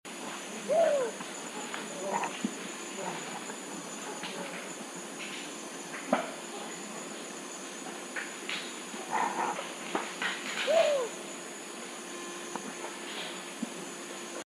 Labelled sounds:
Black Bittern (Ixobrychus flavicollis)
- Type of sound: call
- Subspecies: australis
- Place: Pantar Island, mangrove near Maliang (2), Indonesia
- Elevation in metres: 0
- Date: 2013-10-18 19:31
- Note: This bird was in the mangroves, calling about an hour after dark. Although not seen, identification was made by comparison with another recordings of Black Bittern (from Australia) and discussion with others who have heard this at the same locality. The sonograms are almost identical. Originally thought to possibly be a scops owl. [Subspecies here most likely australis] Same bird as XC202691